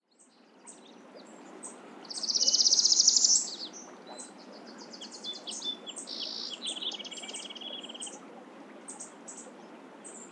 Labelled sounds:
Northern Parula (Setophaga americana)
- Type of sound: song
- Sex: male
- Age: adult
- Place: Los Osos, Montana de Oro Campground, San Luis Obispo County, California, United States
- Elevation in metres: 20
- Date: 2022-05-22 7:22
- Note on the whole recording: Field marks seen: broken eye ring, yellow throat and chest, yellow lower mandible, dull yellow (green) mantle, 2 white wing bars, blue gray head, wings and back. Buzzy end note indicates west of Mississippi variety of NOPA. (Sennheiser ME62 omni mic, 24 inch Roché parabola, Marantz PMD 661)